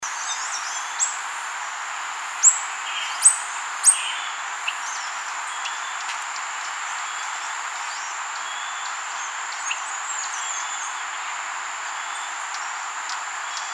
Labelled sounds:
Yellow-olive Flatbill (Tolmomyias sulphurescens)
- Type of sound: call, song
- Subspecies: peruvianus
- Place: San Pedro, Cuzco, Peru
- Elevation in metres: 1400
- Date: 2009-10-22 11:00
- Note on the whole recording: Response to playback from a bird around the Cock-of-the-Rock Lodge grounds, about 10m up in subcanopy around edge of yard